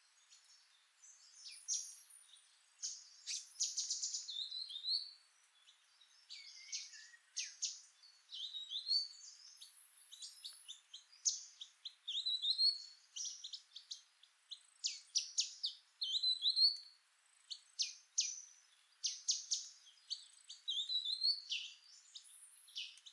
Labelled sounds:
Grey-headed Canary-flycatcher (Culicicapa ceylonensis)